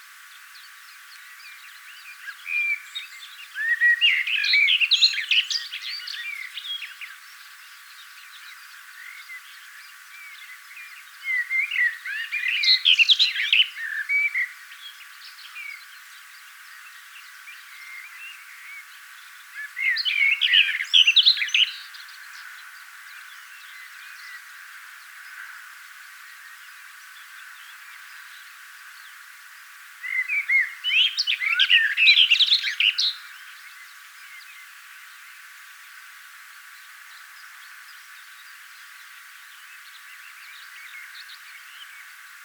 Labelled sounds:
Barred Warbler (Curruca nisoria)